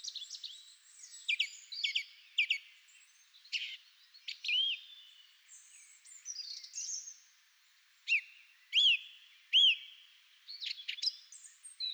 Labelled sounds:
Song Thrush (Turdus philomelos)
- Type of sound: dawn song